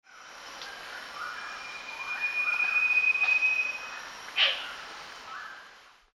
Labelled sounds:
Shining Flycatcher (Myiagra alecto)
- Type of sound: song
- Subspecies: chalybeocephala
- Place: Ok Isai, Niar River, West Sepik province, Papua New Guinea
- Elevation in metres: 110
- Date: 2010-05-29 10:25